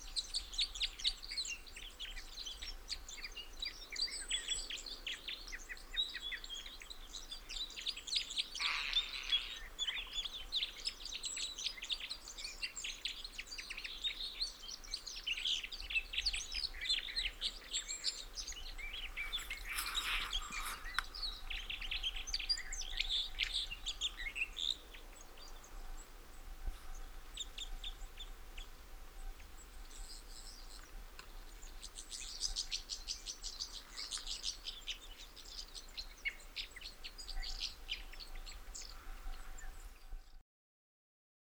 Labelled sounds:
Red Crossbill (Loxia curvirostra)